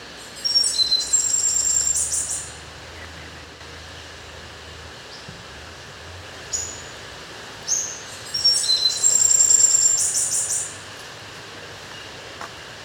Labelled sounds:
Slate-colored Seedeater (Sporophila schistacea)
- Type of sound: song